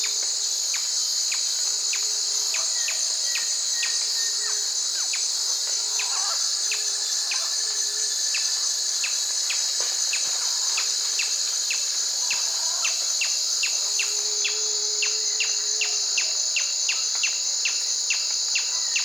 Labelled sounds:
Blue-necked Jacamar (Galbula cyanicollis)
- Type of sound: call
- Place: Reserva Natural Palmarí, Rio Javarí, AM, Brazil
- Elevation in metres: 80
- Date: 2018-09-05 09:30